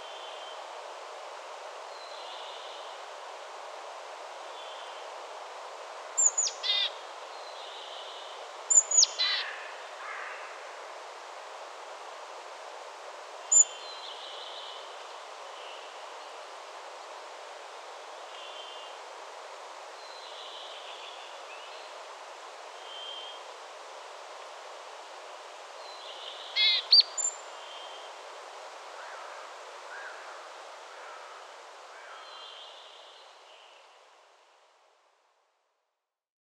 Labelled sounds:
Willow Tit (Poecile montanus)
- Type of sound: song